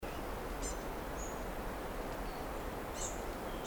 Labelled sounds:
Guira Tanager (Hemithraupis guira)
- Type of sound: call
- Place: Parque Nacional Itatiaia (Hotel Simon), Rio de Janeiro, Brazil
- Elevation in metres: 1080
- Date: 2004-02-25